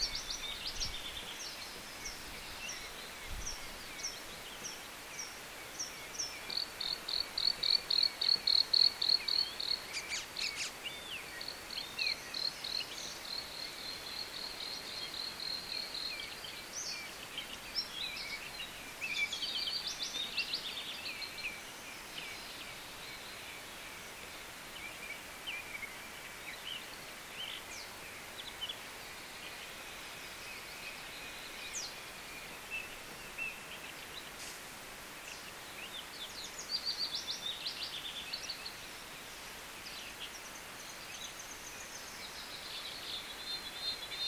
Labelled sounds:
Bluethroat (Luscinia svecica)